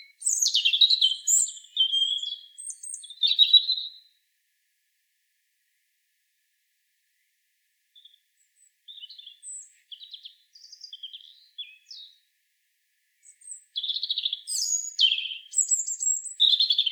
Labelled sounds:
European Robin (Erithacus rubecula)
- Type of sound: song